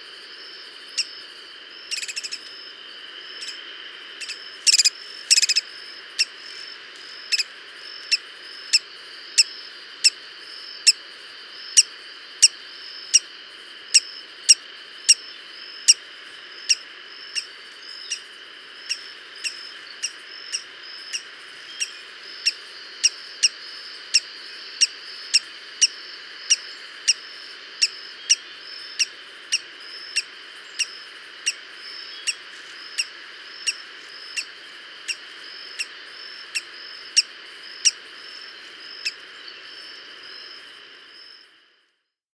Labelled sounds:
White-bellied Mountaingem (Lampornis hemileucus)
- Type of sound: call